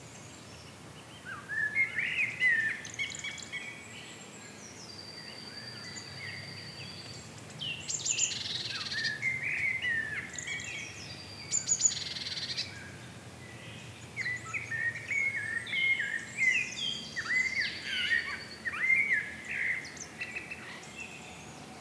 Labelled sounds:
Common Blackbird (Turdus merula)